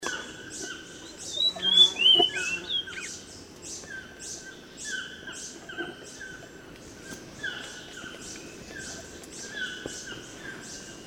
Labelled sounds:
Indigotykknebb (Cyanocompsa cyanoides)
- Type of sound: song
- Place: La Selva Biological Station, Sarapiqui, Heredia, Costa Rica
- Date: 2012-02-17